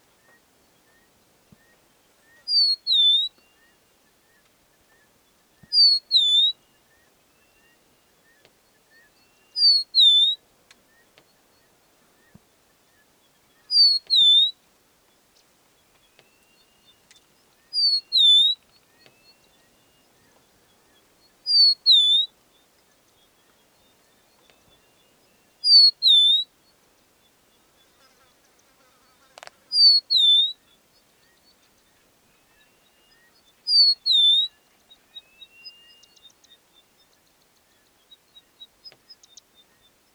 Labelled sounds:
Rufous-naped Lark (Mirafra africana)
- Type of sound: call